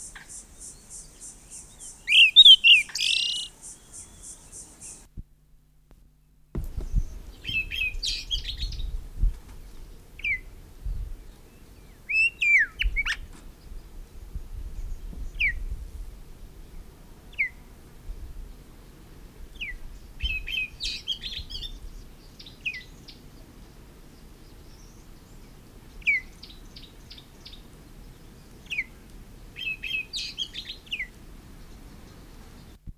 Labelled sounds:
Kurrichane Thrush (Turdus libonyana)
- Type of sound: song